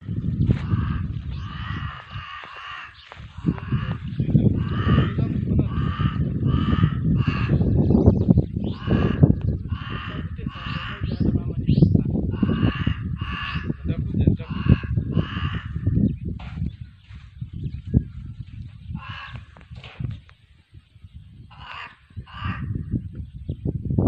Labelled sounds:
Cape Crow (Corvus capensis)
- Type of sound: call
- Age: adult
- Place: Murungaru area, North Kinangop grasslands, Kenya
- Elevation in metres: 2400
- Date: 2021-08-13 11:50